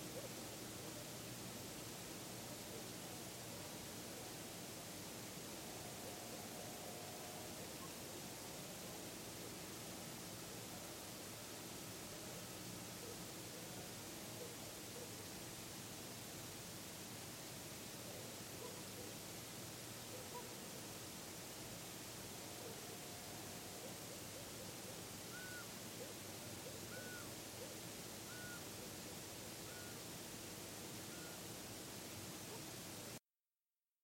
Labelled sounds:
Great Spotted Cuckoo (Clamator glandarius)